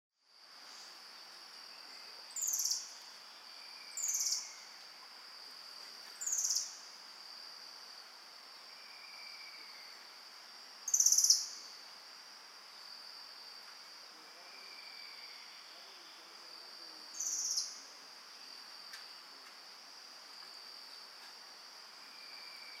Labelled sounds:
Mountain Peltops (Peltops montanus)
- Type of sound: call, song
- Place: Edie Creek, Morobe Province, Papua New Guinea
- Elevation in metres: 2100
- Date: 2011-12-20 09:00